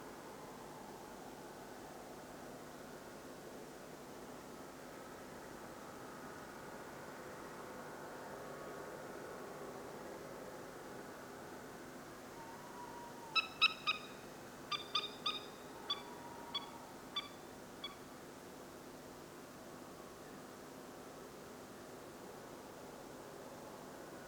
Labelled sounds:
Common Moorhen (Gallinula chloropus)
- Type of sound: call, flight call, nocturnal flight call
- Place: Wijk bij Duurstede, Utrecht, Netherlands
- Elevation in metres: 4
- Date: 2020-04-10 00:51